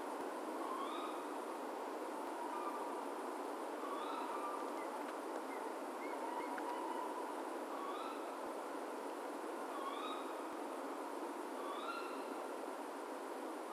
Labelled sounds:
Tawny Owl (Strix aluco)